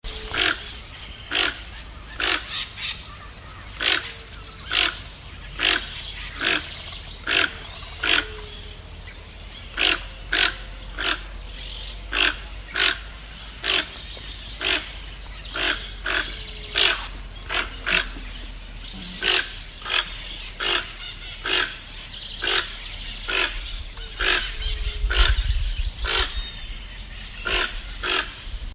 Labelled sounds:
Toco Toucan (Ramphastos toco)
- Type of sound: alarm call
- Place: Parque Nacional Chaco, Chaco, Argentina
- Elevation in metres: 80
- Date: 2016-11-08 07:00
- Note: Alarm call due to our presence near its nest. Bird was about 25ft up in a large Eucalyptus tree along a road. Amplified with Audacity